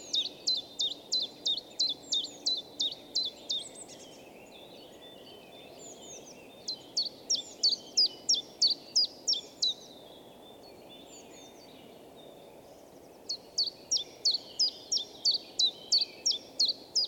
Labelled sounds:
Common Chiffchaff (Phylloscopus collybita)
- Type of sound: song